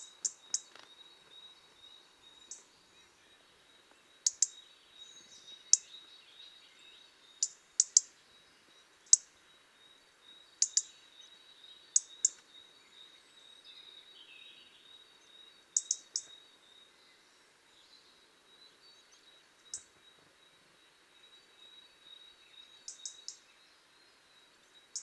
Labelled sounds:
European Robin (Erithacus rubecula)